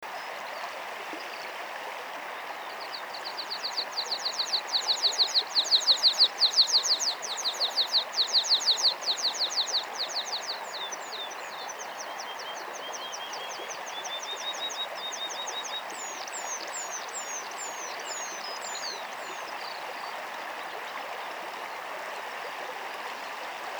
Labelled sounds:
Red-throated Pipit (Anthus cervinus)
- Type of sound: song
- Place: Norway Berlevåg, Finnmark, Norway
- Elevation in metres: 240
- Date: 2004-06-19